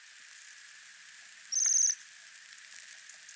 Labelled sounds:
Bohemian Waxwing (Bombycilla garrulus)
- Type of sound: call
- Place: Arrondissement de Guingamp (near Plouézec), Côtes-d'Armor, Bretagne, France
- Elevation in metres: 50
- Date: 2023-11-14 09:00